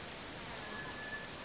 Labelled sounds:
Brown Illadopsis (Illadopsis fulvescens)
- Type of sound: masl approx song
- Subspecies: moloneyana
- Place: Kalakpa, Ghana
- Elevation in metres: 150
- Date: 2021-11-15 10:00